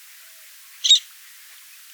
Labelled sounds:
Least Tern (Sternula antillarum)
- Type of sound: call, flight call
- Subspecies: browni
- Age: adult
- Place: Paredones, Ahome, Sinaloa, Mexico
- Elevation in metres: 0
- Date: 2020-04-18 09:00